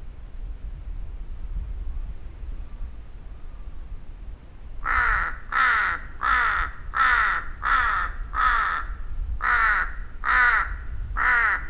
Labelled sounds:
Large-billed Crow (Corvus macrorhynchos)
- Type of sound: call